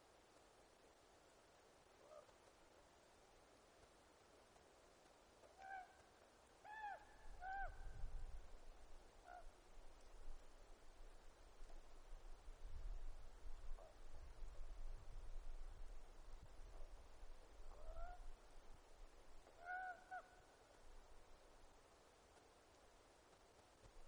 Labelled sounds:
Northern Raven (Corvus corax)
- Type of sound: call